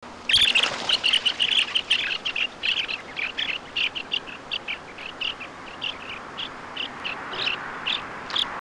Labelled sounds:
Pectoral Sandpiper (Calidris melanotos)
- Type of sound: flight call
- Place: Huacarpay lake and wetlands - Cusco, Peru
- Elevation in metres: 3080
- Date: 2008-02-17 12:00